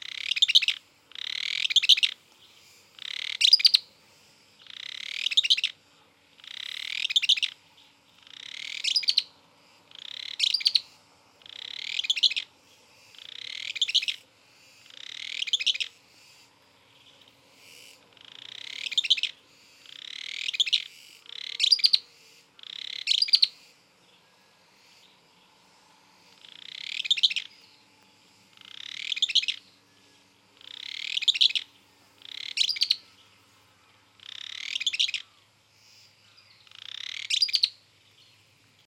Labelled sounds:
Tawny-crowned Pygmy Tyrant (Euscarthmus meloryphus)
- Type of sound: song